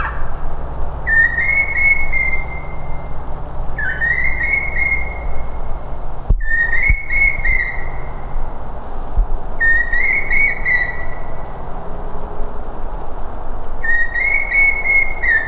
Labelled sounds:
Wild Turkey (Meleagris gallopavo)
- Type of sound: call